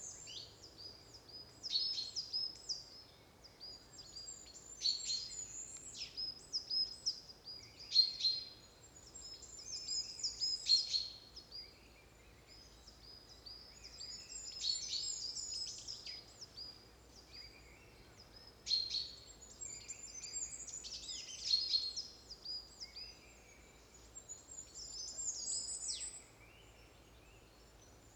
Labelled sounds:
Common Chaffinch (Fringilla coelebs)
- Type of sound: call